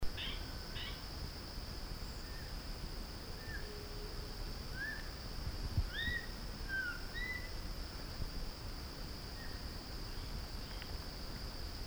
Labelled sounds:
Audubon's Oriole (Icterus graduacauda)
- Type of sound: call, song
- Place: Tamaulipas, Rancho del Cielo, Mexico
- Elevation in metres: 1100
- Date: 1989-08-12
- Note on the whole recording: Calls and song from edge of clearing